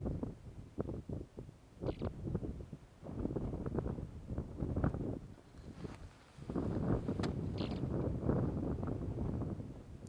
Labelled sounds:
Mediterranean Short-toed Lark (Alaudala rufescens)
- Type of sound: flight call
- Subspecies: heinei
- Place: Alkwifriah, Al-Ahsa, Eastern Province, Saudi Arabia
- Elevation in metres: 70
- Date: 2021-12-03 09:30